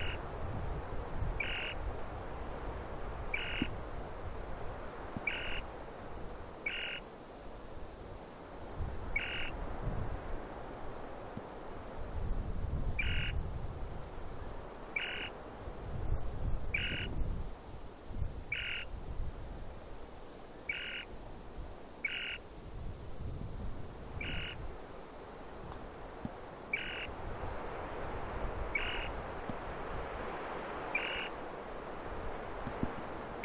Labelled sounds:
Loggerhead Shrike (Lanius ludovicianus)
- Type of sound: call